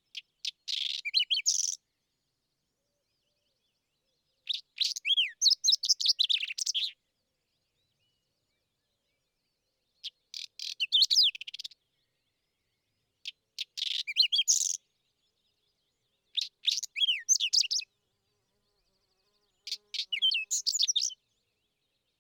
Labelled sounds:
Whinchat (Saxicola rubetra)